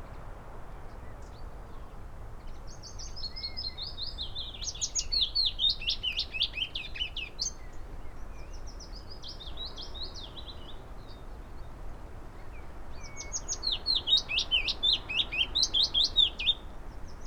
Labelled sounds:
Willow Warbler (Phylloscopus trochilus)
- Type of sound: song